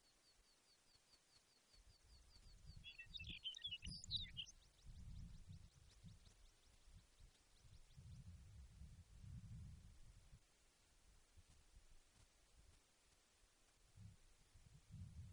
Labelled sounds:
Lapland Longspur (Calcarius lapponicus)
- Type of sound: song